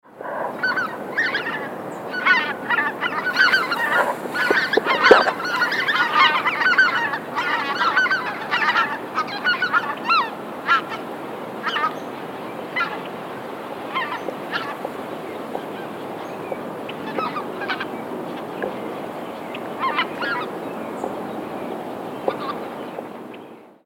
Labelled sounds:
Greater White-fronted Goose (Anser albifrons)
- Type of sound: flight call
- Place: Minnesota Valley NWR, Old Cedar Ave Bridge, Hennepin, Minnesota, United States
- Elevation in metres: 200
- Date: 2012-03-10 08:33
- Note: A flock of about 75 birds flying directly over my head during migration. Unfortunately some handling noise from reaching for my binoculars